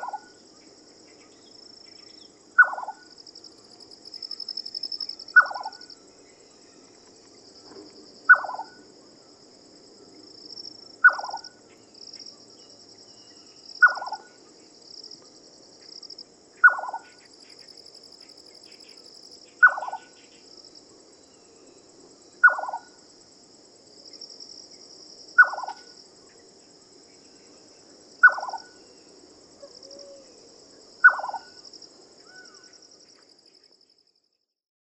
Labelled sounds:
Jerdon's Nightjar (Caprimulgus atripennis)
- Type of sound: song